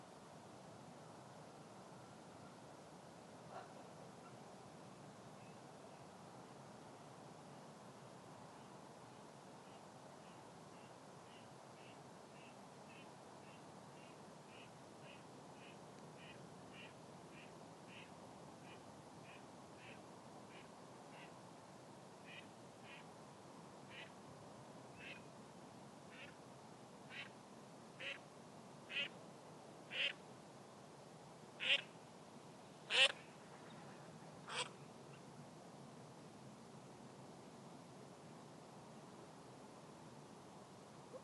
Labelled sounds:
Mallard (Anas platyrhynchos)
- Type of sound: nocturnal flight call
- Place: Barleycove, County Cork, Ireland
- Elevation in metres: 0
- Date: 2022-12-11 03:00